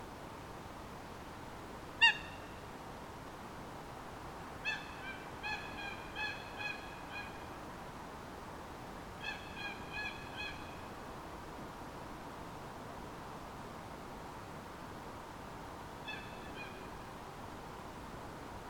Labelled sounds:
Eurasian Coot (Fulica atra)
- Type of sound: nocturnal flight call
- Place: Great Britain (near London), Greater London, England, United Kingdom
- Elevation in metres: 70
- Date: 2021-02-27 23:58